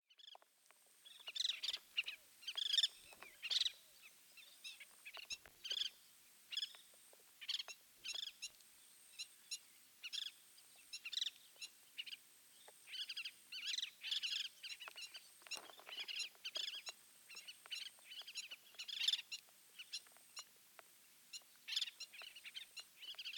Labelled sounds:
Collared Pratincole (Glareola pratincola)
- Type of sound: alarm call, flight call
- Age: adult
- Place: Ajban Farm, United Arab Emirates
- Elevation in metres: 40
- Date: 2022-05-29 18:00
- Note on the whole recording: Agitation / alarm calls from adults circling edge of area of flooded sabkha, where nesting in interior. Chicks present. High pass filter at 2000Hz/12db applied